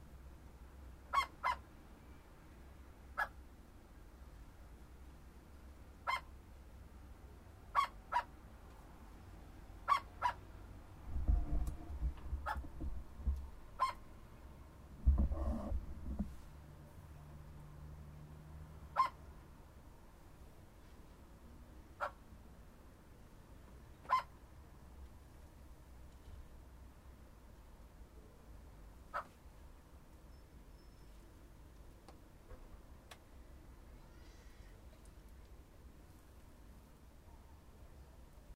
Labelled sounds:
Oriental Cuckoo (Cuculus optatus)